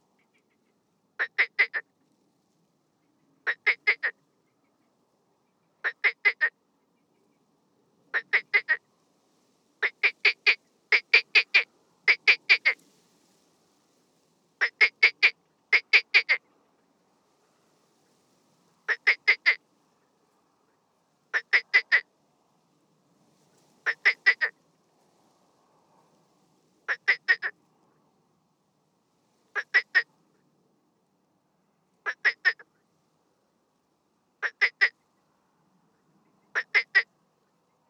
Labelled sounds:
Balkan frog (Pelophylax kurtmuelleri)
- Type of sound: advertisement call